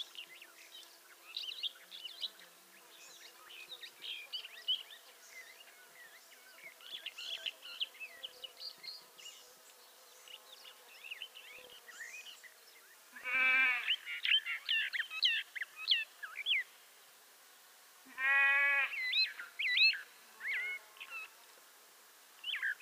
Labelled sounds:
Grey Thrasher (Toxostoma cinereum)
- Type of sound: song